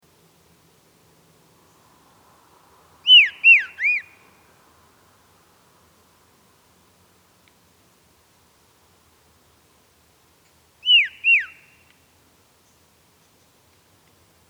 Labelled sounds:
Dusky Robin (Melanodryas vittata)
- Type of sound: song
- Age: adult
- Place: Devonport, Devonport City Council, Tasmania, Australia
- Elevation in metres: 30
- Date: 2020-06-04 10:30